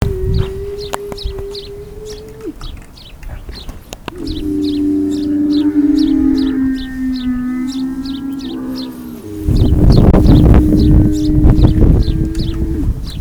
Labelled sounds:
House Sparrow (Passer domesticus)
- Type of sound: call, song
- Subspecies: bactrianus
- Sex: male
- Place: Aral District, Kyzylorda Province, Kazakhstan
- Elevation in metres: 50
- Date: 2014-04-29 11:30